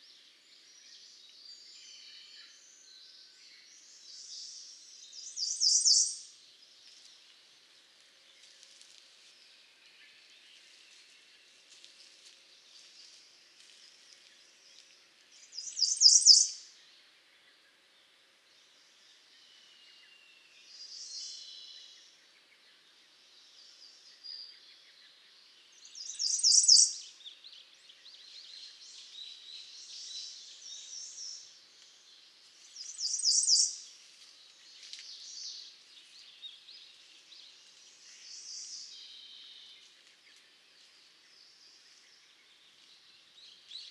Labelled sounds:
Ijima's Leaf Warbler (Phylloscopus ijimae)
- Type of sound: song